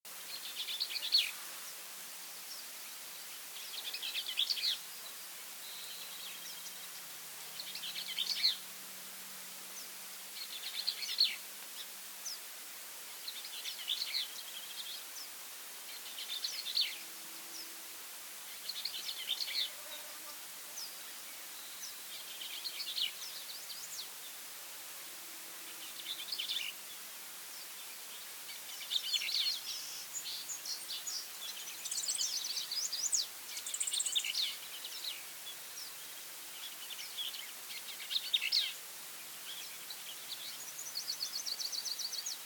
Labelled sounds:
Bell's Vireo (Vireo bellii)
- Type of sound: song
- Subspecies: arizonae
- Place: Overton WMA, Clark County, Nevada, United States
- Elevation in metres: 380
- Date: 2013-03-31 10:00